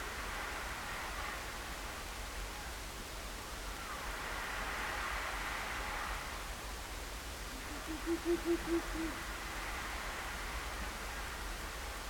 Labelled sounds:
Ural Owl (Strix uralensis)
- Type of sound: song